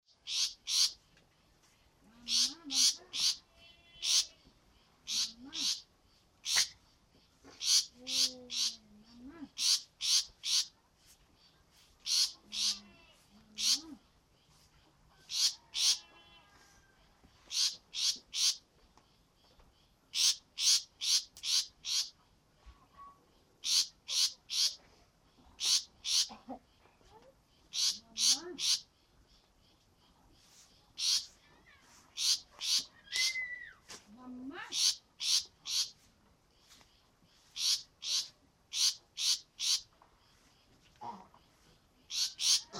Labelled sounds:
Grey-backed Shrike (Lanius tephronotus)
- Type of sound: call
- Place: Taranga, Nepal
- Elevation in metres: 500
- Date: 2017-01-15 06:49